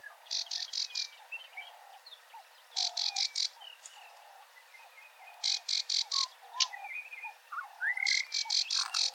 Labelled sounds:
Karoo Prinia (Prinia maculosa)
- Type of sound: call
- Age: adult
- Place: Emthanjeni Local Municipality, Bo-Karoo, Northern Cape, South Africa
- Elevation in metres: 1300
- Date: 2020-10-16 16:00
- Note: Calling from breeding place in reeds